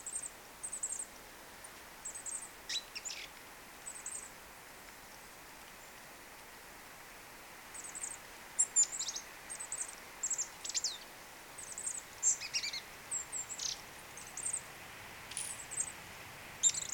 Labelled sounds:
Goldcrest (Regulus regulus)